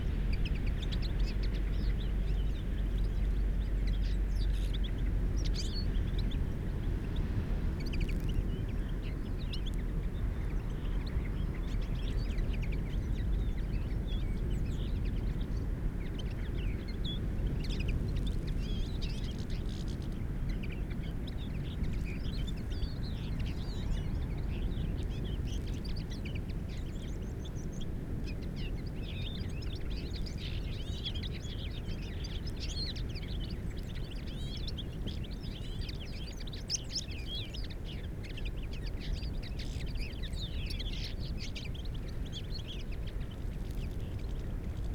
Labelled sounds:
European Goldfinch (Carduelis carduelis)